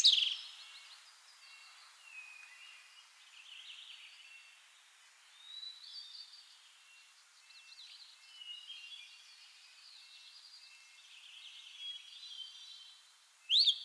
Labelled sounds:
Thick-billed Fox Sparrow (Passerella megarhyncha)
- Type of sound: song